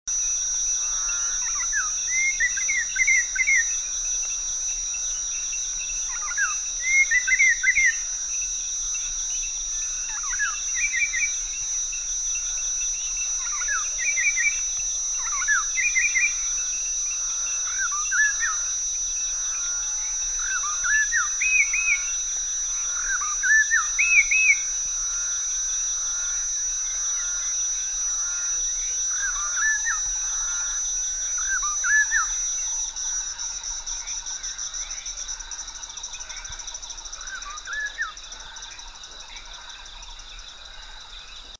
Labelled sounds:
Snowy-crowned Robin-Chat (Cossypha niveicapilla)
- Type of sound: song
- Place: Ndali Lodge, near Kibale Forest, Kabarole, Western Region, Uganda
- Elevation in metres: 1400
- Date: 2013-11-14 17:43
- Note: Dusk song, slightly high-pass filtered